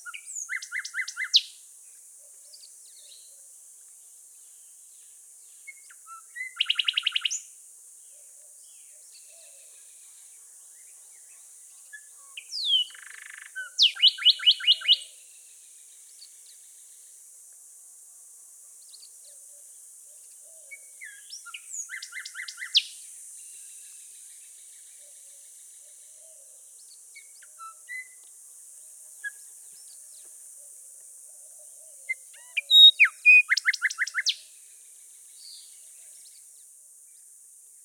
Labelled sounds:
Sinaloa Wren (Thryophilus sinaloa)
- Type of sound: song